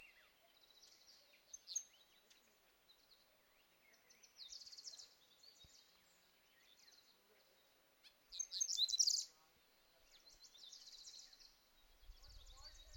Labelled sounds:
Cinnamon-breasted Bunting (Emberiza tahapisi)
- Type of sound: song
- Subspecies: arabica
- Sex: male
- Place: Wadi Darbat, Dhofar Governorate, Oman
- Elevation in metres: 200
- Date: 2019-02-24 11:00
- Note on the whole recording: Male fouraging on ground while singing. Several other males singing in the background. Recording edited using high-pass filter